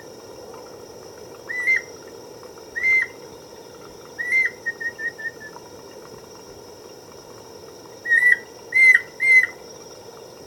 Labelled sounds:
White-bellied Antpitta (Grallaria hypoleuca)